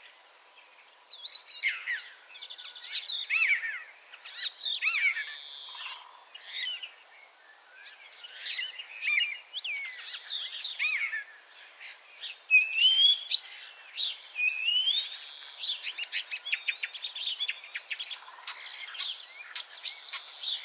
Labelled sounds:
Common Starling (Sturnus vulgaris)